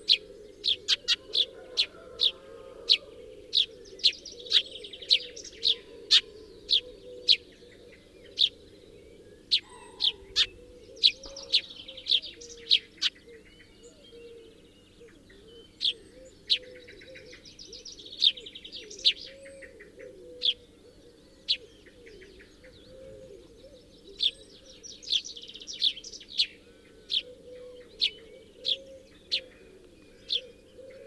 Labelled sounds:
Eurasian Tree Sparrow (Passer montanus)
- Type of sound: call